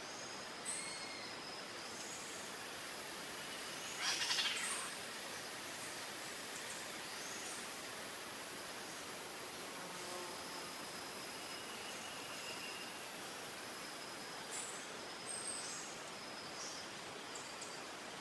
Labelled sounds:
Squirrel Cuckoo (Piaya cayana)
- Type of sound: call